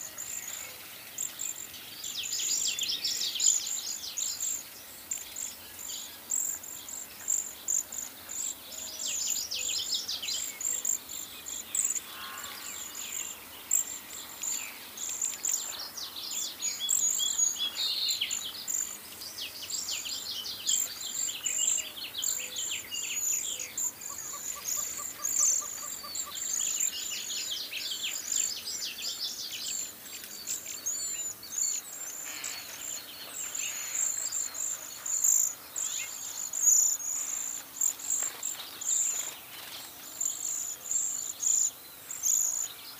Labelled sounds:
Cedar Waxwing (Bombycilla cedrorum)